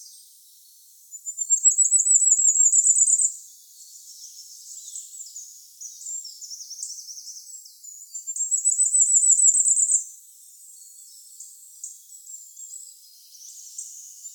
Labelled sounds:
Common Firecrest (Regulus ignicapilla)
- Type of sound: song